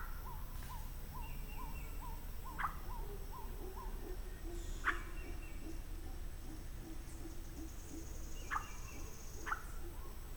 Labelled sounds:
Chestnut-headed Oropendola (Psarocolius wagleri)